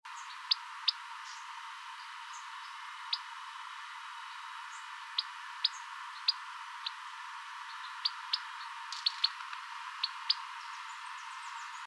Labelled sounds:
White-throated Tyrannulet (Mecocerculus leucophrys)
- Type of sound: call
- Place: Bogotá, Cerro de Monserrate, Colombia
- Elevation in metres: 3200
- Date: 2021-12-24 08:00